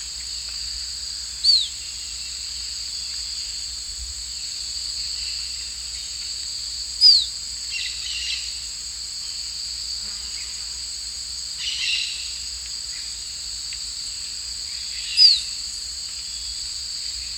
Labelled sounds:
Ruddy-tailed Flycatcher (Terenotriccus erythrurus)
- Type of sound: song